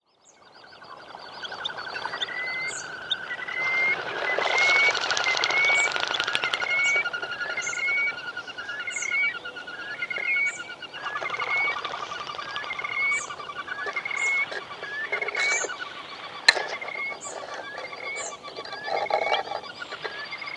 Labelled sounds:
Terek Sandpiper (Xenus cinereus)
- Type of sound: Duck wing flutter, song
- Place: Vilhelmina Municipality, Västerbottens län, Sweden
- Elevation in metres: 600
- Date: 2021-06-19 08:00